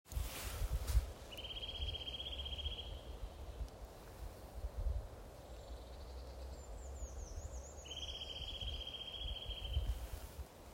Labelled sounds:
Eurasian Nuthatch (Sitta europaea)
- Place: Forest, Poland
- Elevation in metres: 128
- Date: 2023-03-25 11:00
- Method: in the hand
- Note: It was in the forest near pond and swamp. It was sunny, warm day